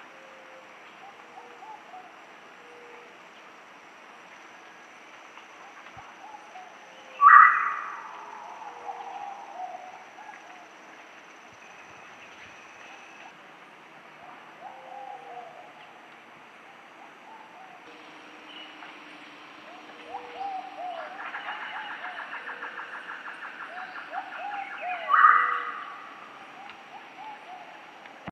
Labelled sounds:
Black-capped Tinamou (Crypturellus atrocapillus)
- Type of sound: song